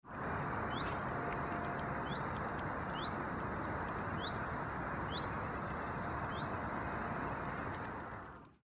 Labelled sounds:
Common Chiffchaff (Phylloscopus collybita)
- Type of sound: call
- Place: Naturistenbund Rhein-Main e.V. (near Trebur), Darmstadt, Hessen, Germany
- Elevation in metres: 90
- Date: 2020-12-24 14:00